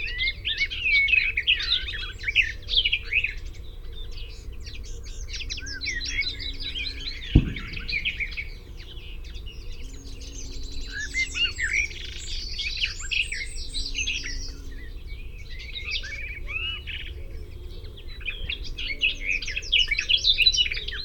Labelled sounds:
Garden Warbler (Sylvia borin)
- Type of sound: song